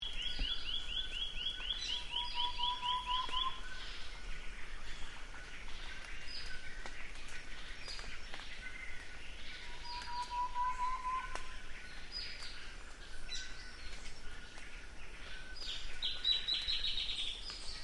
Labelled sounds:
Tapajos Antpitta (Myrmothera subcanescens)
- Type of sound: song
- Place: Cristalino Jungle Lodge, MT, Brazil
- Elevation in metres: 260
- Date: 2011-09-14 07:37